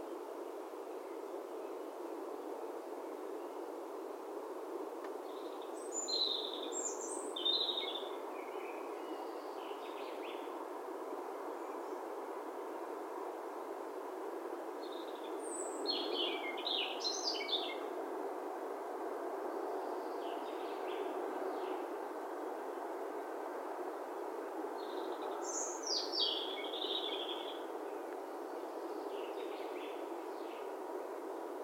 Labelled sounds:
European Robin (Erithacus rubecula)
- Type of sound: song